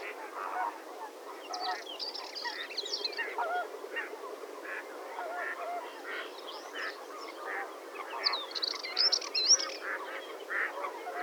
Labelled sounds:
Spectacled Warbler (Curruca conspicillata)